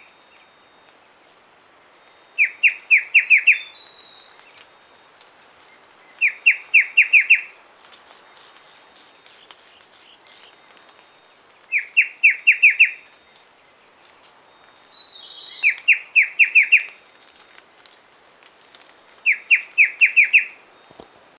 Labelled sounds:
Blyth's Shrike-babbler (Pteruthius aeralatus)
- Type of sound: song